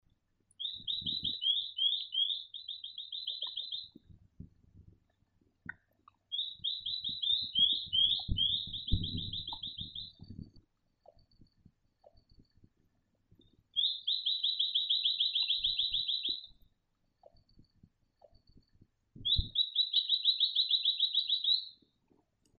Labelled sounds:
Rose-breasted Chat (Granatellus pelzelni)
- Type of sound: song
- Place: Mata da Ozara, São Sebastião do Tocantins, Tocantins, Brazil
- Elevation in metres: 110
- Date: 2014-06-22 06:30
- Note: Gravação espontânea. Após playback o individuo respondeu assim: XC358745 Record spontaneous, after playback the individual answer this way: XC358745